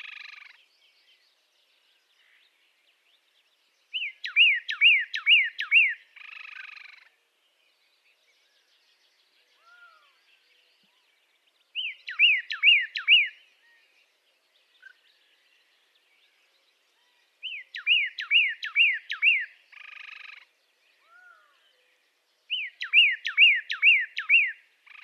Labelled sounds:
Pyrrhuloxia (Cardinalis sinuatus)
- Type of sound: song